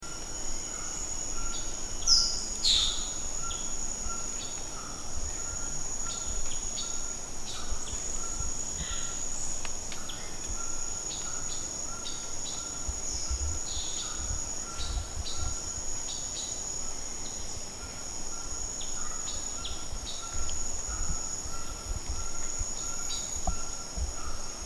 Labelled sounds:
Red-headed Manakin (Ceratopipra rubrocapilla)
- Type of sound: song
- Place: São Miguel do Guamá, Pará, Brazil
- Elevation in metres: 10
- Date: 2012-11-14 06:30
- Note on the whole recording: FNJV 29666 - Casa da Floresta